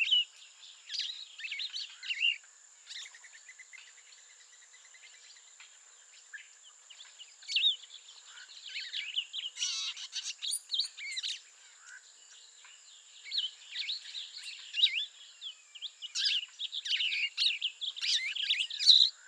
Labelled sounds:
Cassin's Vireo (Vireo cassinii)